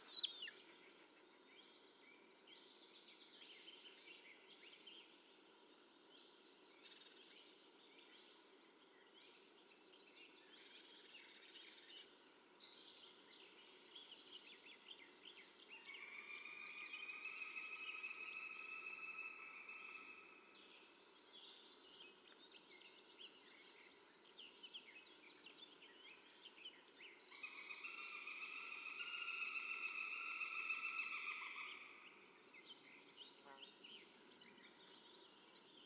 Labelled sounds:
Northern Goshawk (Accipiter gentilis)